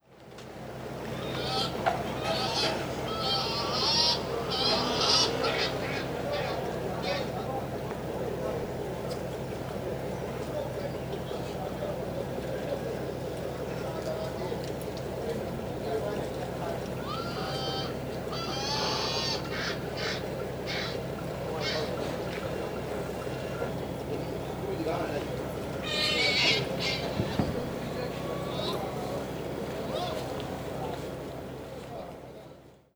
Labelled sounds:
Audouin's Gull (Ichthyaetus audouinii)
- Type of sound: call
- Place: Gallipoli, Provincia di Lecce, Puglia, Italy
- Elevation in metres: 0
- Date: 2018-08-30 07:30